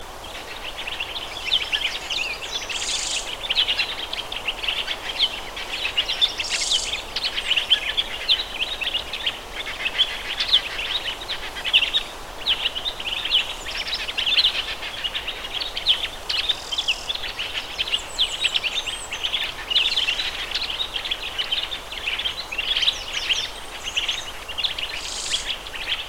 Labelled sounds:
Grey Silky-flycatcher (Ptiliogonys cinereus)
- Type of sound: call
- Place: Cerro San Felipe (La Cumbre), Oaxaca 2600 -, Mexico
- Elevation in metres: 2800
- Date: 2001-03-21 11:00